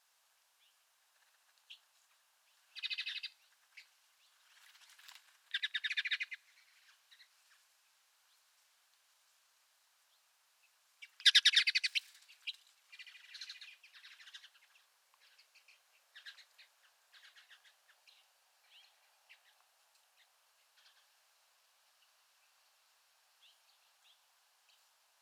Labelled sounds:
Western Bluebird (Sialia mexicana)
- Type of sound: call